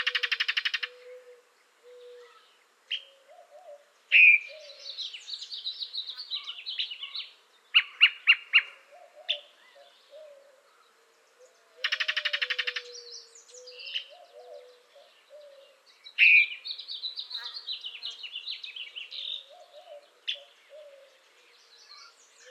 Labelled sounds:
Yellow-breasted Chat (Icteria virens)
- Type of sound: song